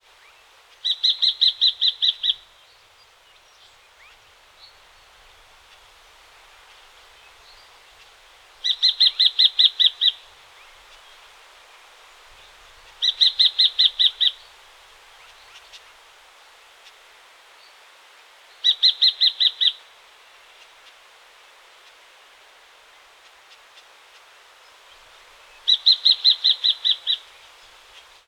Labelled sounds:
Sacred Kingfisher (Todiramphus sanctus)
- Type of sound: call
- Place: Bowra Station, near Cunnamulla, Queensland, Australia
- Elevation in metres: 200
- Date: 2016-09-01 17:30